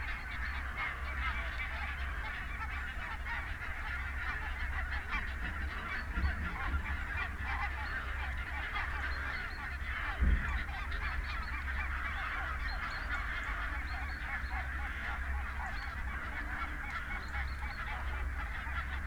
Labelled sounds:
Rook (Corvus frugilegus)